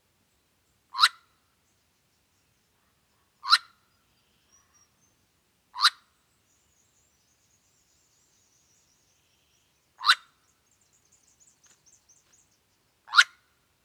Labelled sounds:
Little Wattlebird (Anthochaera chrysoptera)
- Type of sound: call